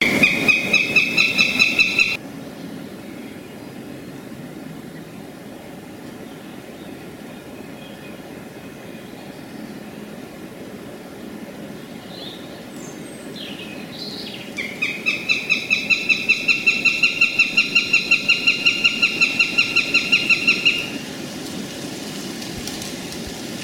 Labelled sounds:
Northern Goshawk (Accipiter gentilis)
- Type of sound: call
- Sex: male
- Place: Le Bois-Plage-en-Ré, Charente-Maritime, Nouvelle-Aquitaine, France
- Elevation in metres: 10
- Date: 2013-03-14 11:00
- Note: A male